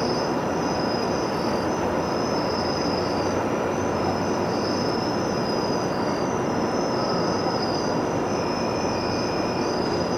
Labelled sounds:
Spectacled Owl (Pulsatrix perspicillata)
- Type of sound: call